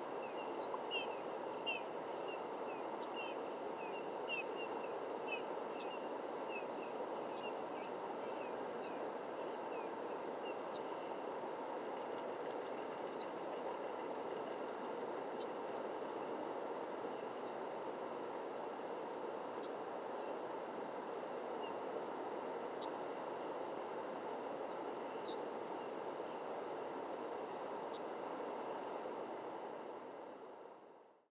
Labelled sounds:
Eurasian Bullfinch (Pyrrhula pyrrhula)